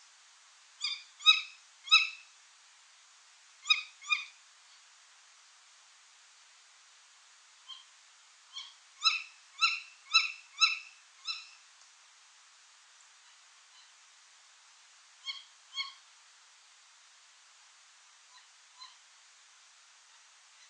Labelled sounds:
Tawny Owl (Strix aluco)
- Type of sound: call